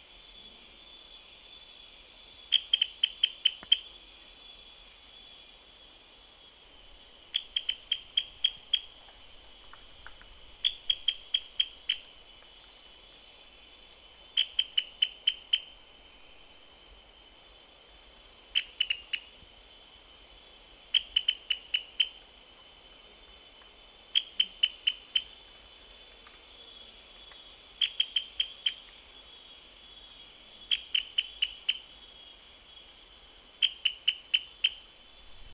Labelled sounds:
Scale-crested Pygmy Tyrant (Lophotriccus pileatus)
- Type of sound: call